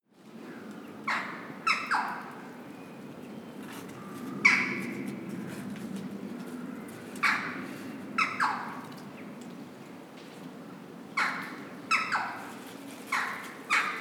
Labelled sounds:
Western Jackdaw (Coloeus monedula)
- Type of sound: call
- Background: Rook (Corvus frugilegus)
- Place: Kreisfreie Stadt Frankfurt am Main (near Frankfurt am Main), Darmstadt, Hessen, Germany
- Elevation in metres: 100
- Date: 2022-12-04 07:00
- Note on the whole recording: Schlafbaum